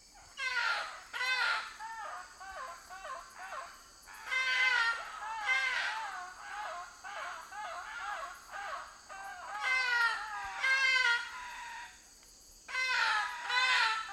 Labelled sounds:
Red-throated Caracara (Ibycter americanus)
- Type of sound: call